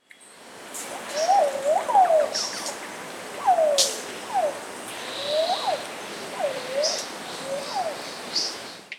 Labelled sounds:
Thick-billed Green Pigeon (Treron curvirostra)
- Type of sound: song
- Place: Ko Tarutao, Tarutao National Marine Park, Thailand
- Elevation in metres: 60
- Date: 2016-04-17 09:00